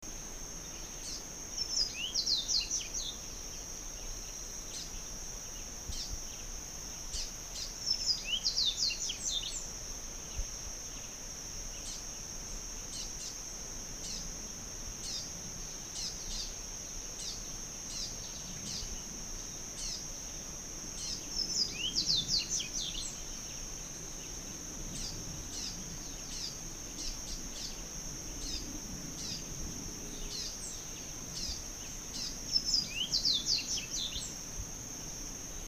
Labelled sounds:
Double-collared Seedeater (Sporophila caerulescens)
- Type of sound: call, song
- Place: Praça Stoltenberg, Vidal Ramos, Santa Catarina, Brazil
- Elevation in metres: 270
- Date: 2010-01-17